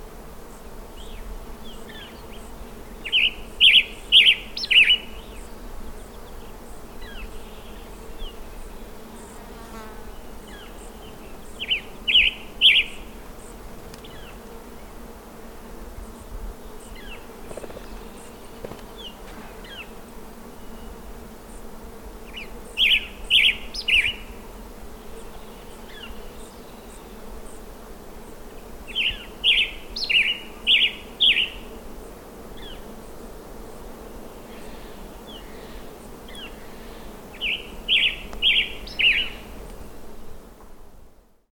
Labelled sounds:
Western Tanager (Piranga ludoviciana)
- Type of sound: song